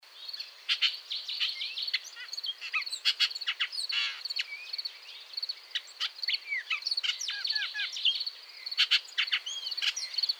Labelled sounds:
Bullock's Oriole (Icterus bullockii)
- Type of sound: call, dawn song
- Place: Portal, Arizona, United States
- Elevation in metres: 1400
- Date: 2014-07-10 04:46
- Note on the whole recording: 2nd recording of this individual on this date